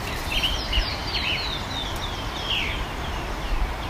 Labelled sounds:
Canyon Wren (Catherpes mexicanus)
- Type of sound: song
- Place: Old St Vrain Rd, United States
- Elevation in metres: 1700
- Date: 2017-05-12 08:46
- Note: This recording was taken from the road between and cliff face and decidious woods. A smaller stream was on the other side of woods. The Canyon Wren was near the top of the cliff face about 30 yards up